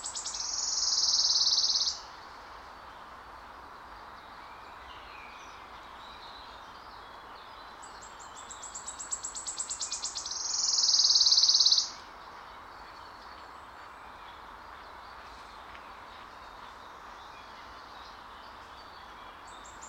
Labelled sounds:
Wood Warbler (Phylloscopus sibilatrix)
- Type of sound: song